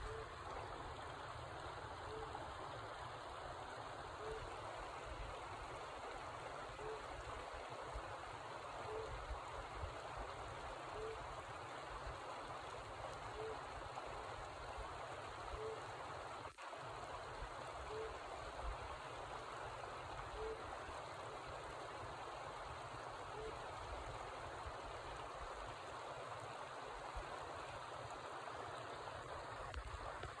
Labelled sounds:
Flammulated Owl (Psiloscops flammeolus)
- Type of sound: song
- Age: adult
- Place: Austin, Lander County, Nevada, United States
- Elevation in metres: 1900
- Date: 2021-06-11 04:30
- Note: low pass filter at 700hz. creek still very loud, but owl is audible and identifiable! no ponderosa in this mountain range. this location had a fairly deep canyon, with creek that likely flows well into the summer, and decently tall pinyon pine. aspen further up drainage, about 500m from owl detection